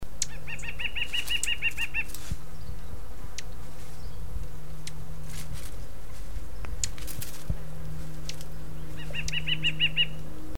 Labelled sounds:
White-breasted Nuthatch (Sitta carolinensis)
- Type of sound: call
- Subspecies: lagunae
- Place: Sierra Los Pinos above San Antonio de la Sierra, Baja Sur, Mexico
- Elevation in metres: 1500
- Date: 2007-03-20 10:30
- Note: 23° 36.210’ 109° 55.556’ GPS